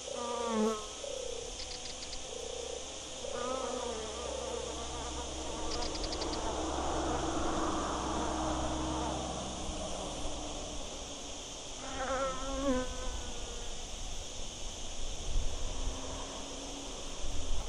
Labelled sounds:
Sardinian Warbler (Curruca melanocephala)
- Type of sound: call